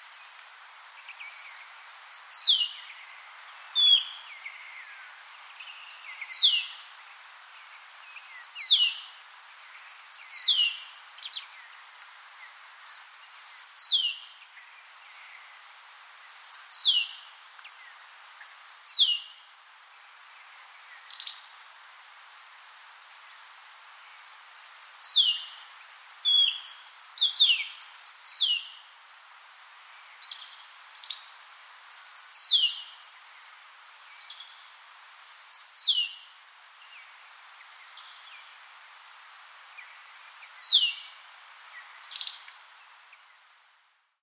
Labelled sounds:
Mountain Wagtail (Motacilla clara)
- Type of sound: song